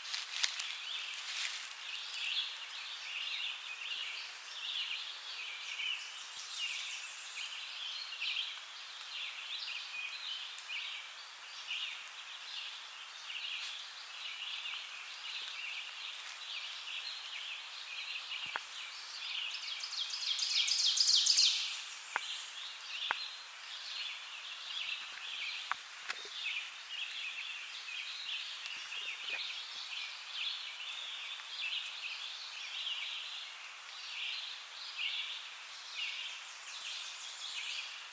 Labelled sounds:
Ovenbird (Seiurus aurocapilla)
- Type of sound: song